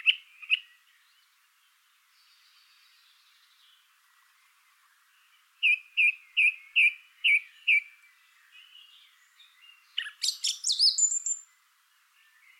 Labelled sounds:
Song Thrush (Turdus philomelos)
- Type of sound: song